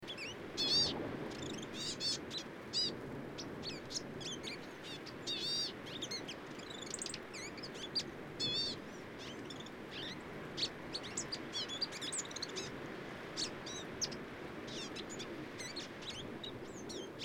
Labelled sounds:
Nile Valley Sunbird (Hedydipna metallica)
- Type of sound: song
- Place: Al Madinah Province, Saudi Arabia
- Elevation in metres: 90
- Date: 2018-11-13 14:00